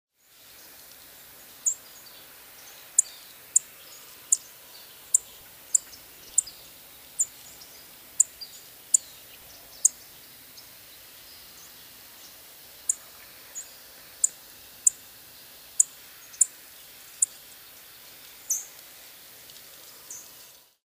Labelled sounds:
Chipping Sparrow (Spizella passerina)
- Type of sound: call
- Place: Rohr Park (near Bonita), San Diego County, California, United States
- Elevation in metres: 30
- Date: 2018-10-25 07:49